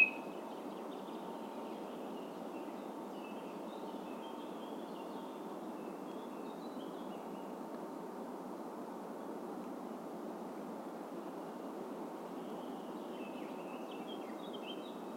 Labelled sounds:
Eurasian Blackcap (Sylvia atricapilla)
- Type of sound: song